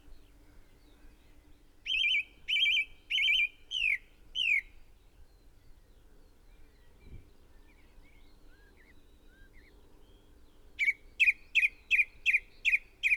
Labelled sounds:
Song Thrush (Turdus philomelos)
- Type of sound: song
- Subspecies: clarkei
- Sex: male
- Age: adult
- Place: Ryedale District (near Helperthorpe), North Yorkshire, England, United Kingdom
- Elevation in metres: 90
- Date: 2021-05-08 06:20